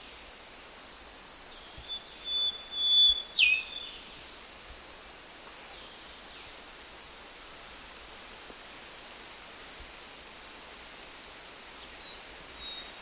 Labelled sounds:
Drab Whistler (Pachycephala griseonota)
- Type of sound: song